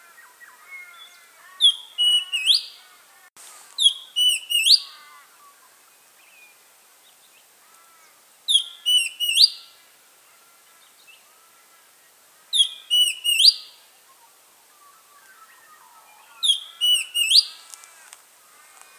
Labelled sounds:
Southern Scrub Robin (Drymodes brunneopygia)
- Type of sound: song